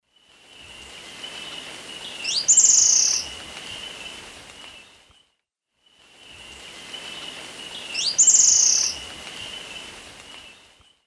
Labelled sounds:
Yellow-bellied Chat-Tyrant (Silvicultrix diadema)
- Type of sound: dawn song
- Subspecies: gratiosa
- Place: Pichincha: Tandayapa ridge 3 km SSW Tandayapa, Ecuador
- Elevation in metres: 2250